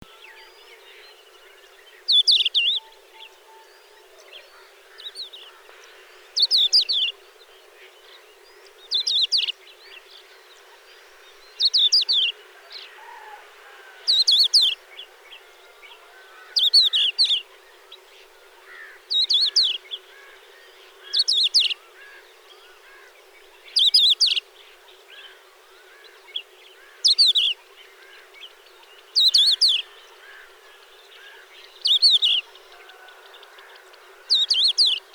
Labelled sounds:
Malabar Lark (Galerida malabarica)
- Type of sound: call
- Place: Maina (near Curtorim), South Goa, Goa, India
- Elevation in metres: 70
- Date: 2009-05-15 07:30